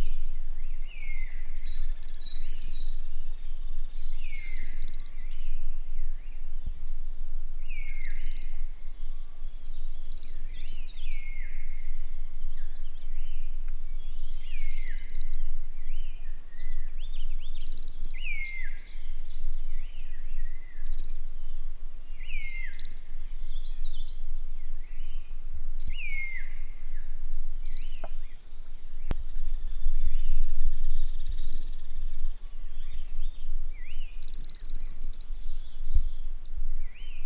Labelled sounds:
Green-tailed Sunbird (Aethopyga nipalensis)